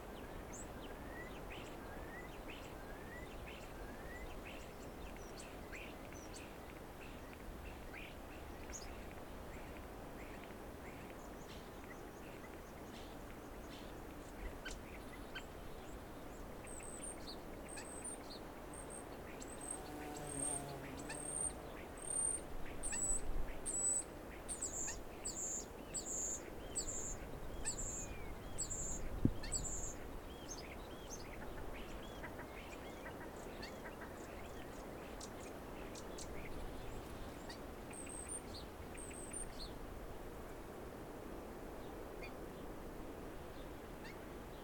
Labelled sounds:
Common Starling (Sturnus vulgaris)